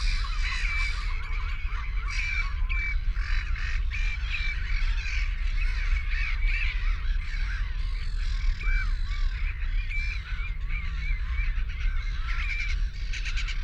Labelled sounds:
Black-headed Gull (Chroicocephalus ridibundus)
- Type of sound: call